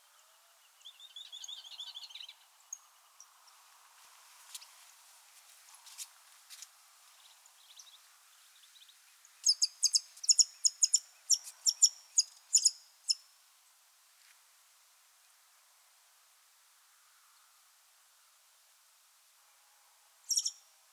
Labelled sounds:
Scimitar-billed Woodcreeper (Drymornis bridgesii)